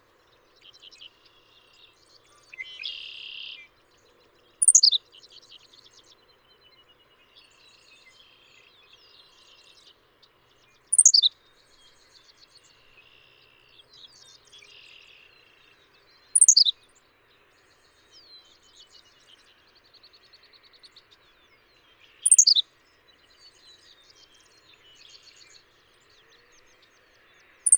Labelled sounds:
Henslow's Sparrow (Centronyx henslowii)
- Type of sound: song